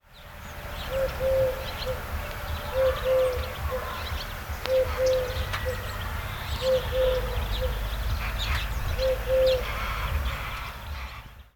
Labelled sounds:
Eurasian Collared Dove (Streptopelia decaocto)
- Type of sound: song
- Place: Ljusdal, Ljusdal, Gävleborgs län, Sweden
- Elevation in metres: 130
- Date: 2023-02-03 11:30